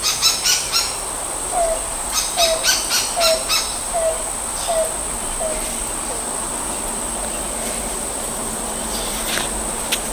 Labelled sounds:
Yellow-billed Cuckoo (Coccyzus americanus)
- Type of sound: call